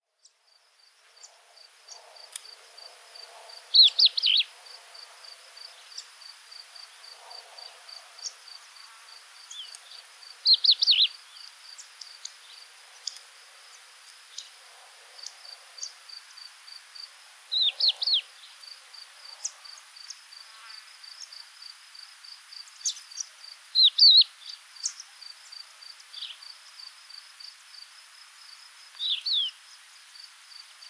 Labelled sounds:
Crested Lark (Galerida cristata)
- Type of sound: song, subsong
- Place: Achaia, Western Greece, Peloponnisos Dytiki Ellada ke Ionio, Greece
- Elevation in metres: 0
- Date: 2017-08-05 10:27
- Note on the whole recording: quitly singing while foraging on the dirt road